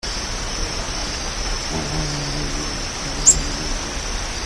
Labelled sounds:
White-browed Hermit (Phaethornis stuarti)
- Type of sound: flight call
- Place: Cerro Asunta Pata, La Paz, Bolivia
- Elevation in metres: 850
- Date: 1997-02-06 17:33
- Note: At 1050 m